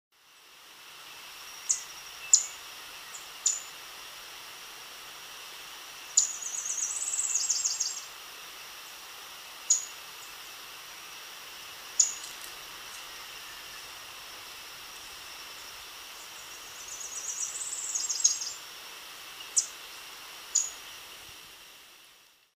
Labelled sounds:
Tropical Parula (Setophaga pitiayumi)
- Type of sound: calls, songs
- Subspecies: pacifica
- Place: Pichincha: 1-4 km SSW of Tandayapa, Ecuador
- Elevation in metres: 1900
- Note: Moore et al. 2013: Bird Sounds of Ecuador DVD Pair or family group